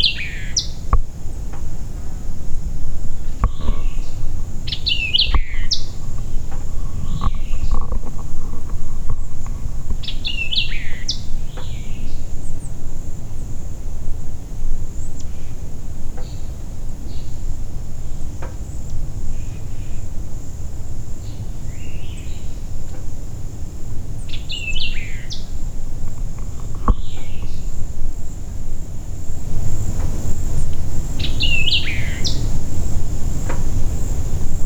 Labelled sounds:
White-eyed Vireo (Vireo griseus)
- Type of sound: song